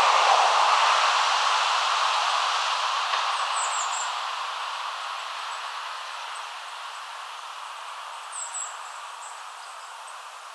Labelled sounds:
Goldcrest (Regulus regulus)